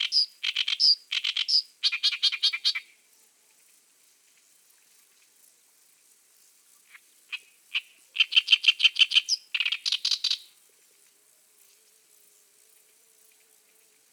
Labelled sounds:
Oriental Reed Warbler (Acrocephalus orientalis)
- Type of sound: song